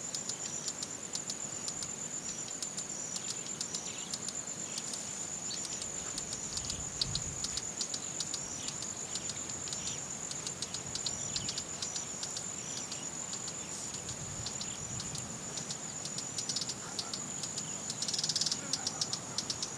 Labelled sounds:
Green Kingfisher (Chloroceryle americana)